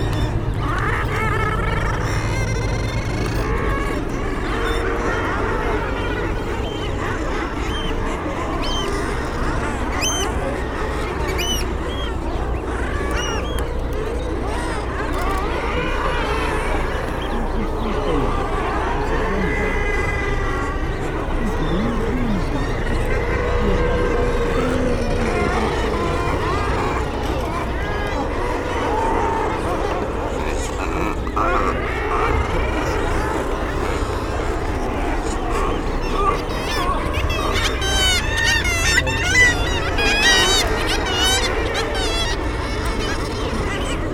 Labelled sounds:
Common Murre (Uria aalge)